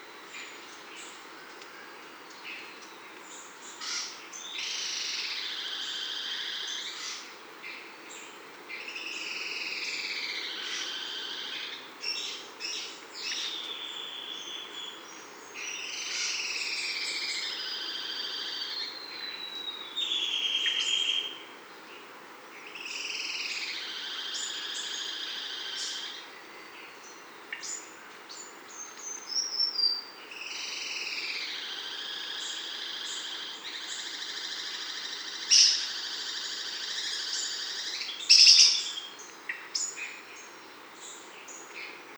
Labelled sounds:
Rufous-breasted Leaftosser (Sclerurus scansor)